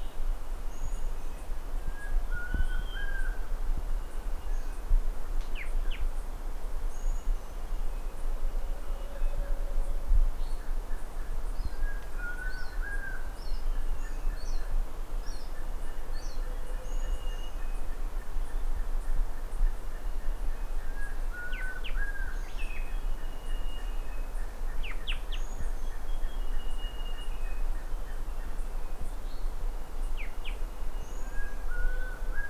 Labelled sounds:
Rufous-breasted Antpitta (Grallaricula leymebambae)
- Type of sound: call